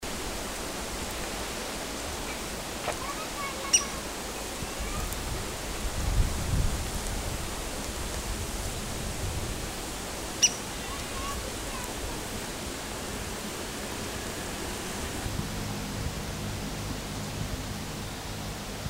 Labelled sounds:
Brown-fronted Woodpecker (Dendrocoptes auriceps)
- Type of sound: call
- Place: Pangot, Uttarakhand, India
- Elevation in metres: 2500
- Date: 2011-03-01